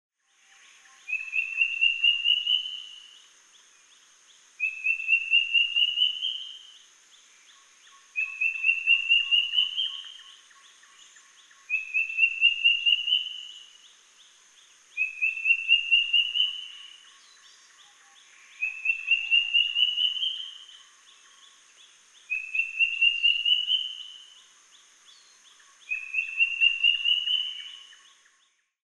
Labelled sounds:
Square-tailed Drongo-Cuckoo (Surniculus lugubris)
- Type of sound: song
- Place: Deremakot forest reserve, Sabah, Borneo, Malaysia
- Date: 2017-02-07 07:30